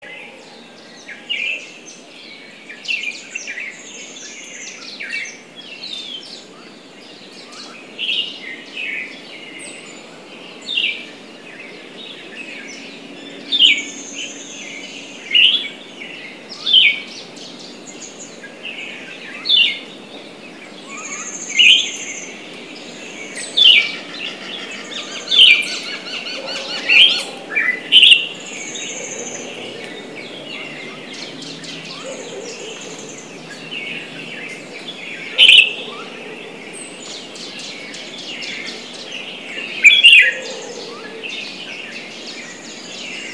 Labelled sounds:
Red-whiskered Bulbul (Pycnonotus jocosus)
- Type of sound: song
- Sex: male
- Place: Curepipe, Plaines Wilhems, Mauritius
- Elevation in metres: 600
- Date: 2014-12-09 08:30